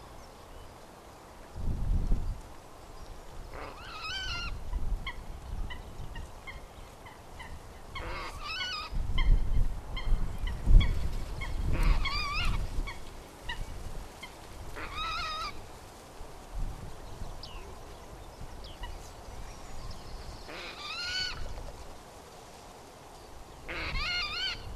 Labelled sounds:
Water Rail (Rallus aquaticus)
- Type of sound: call